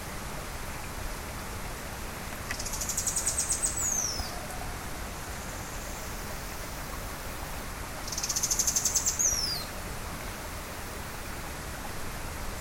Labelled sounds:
Pacific Tuftedcheek (Pseudocolaptes johnsoni)
- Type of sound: song
- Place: Mashpi Road, Pichincha, Ecuador
- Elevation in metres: 1400
- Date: 2014-02-28 09:30